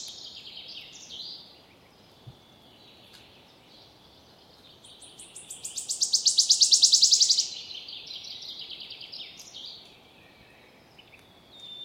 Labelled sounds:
Wood Warbler (Phylloscopus sibilatrix)
- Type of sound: song